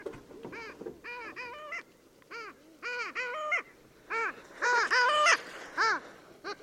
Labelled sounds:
Long-tailed Duck (Clangula hyemalis)
- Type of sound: call, song
- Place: Ny-Ålesund, Svalbard, Norway
- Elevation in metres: 10
- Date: 2014-06-03 18:00